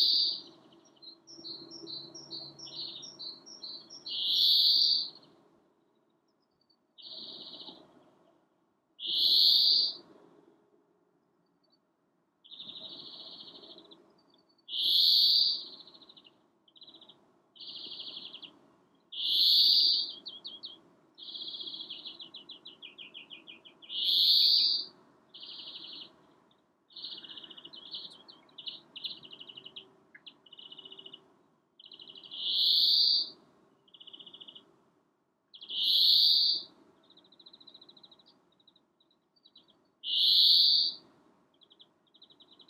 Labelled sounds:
European Greenfinch (Chloris chloris)
- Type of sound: song